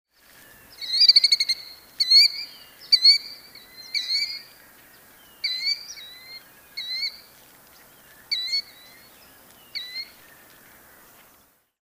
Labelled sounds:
Killdeer (Charadrius vociferus)
- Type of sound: flight call
- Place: Tijuana River Valley, Sunset Park, San Diego, California, United States
- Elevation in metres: 10
- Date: 2019-10-25 07:16